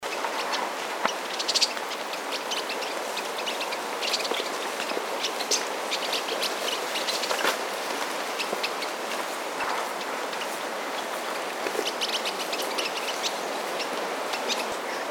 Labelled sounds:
Indochinese Yuhina (Staphida torqueola)
- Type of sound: call
- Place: Emei Feng, Fujian, China
- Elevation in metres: 950
- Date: 2014-05-12 11:38
- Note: chattering